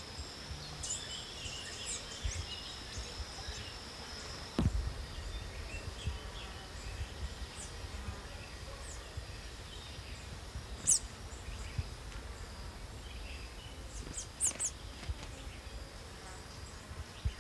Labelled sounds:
Bay-headed Tanager (Tangara gyrola)